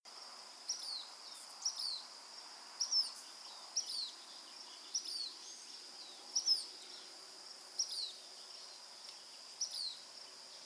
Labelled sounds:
Black Phoebe (Sayornis nigricans)
- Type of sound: song
- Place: Havasu NWR, Mohave County, Arizona, United States
- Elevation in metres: 150
- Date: 2012-07-21 07:00